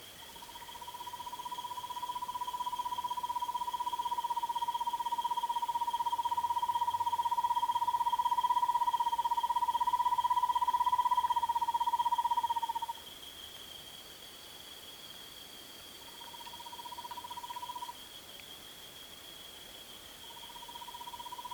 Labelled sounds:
Buff-fronted Owl (Aegolius harrisii)
- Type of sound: song
- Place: Itapecerica, Minas Gerais, Brazil
- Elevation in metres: 850
- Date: 2013-04-28 19:11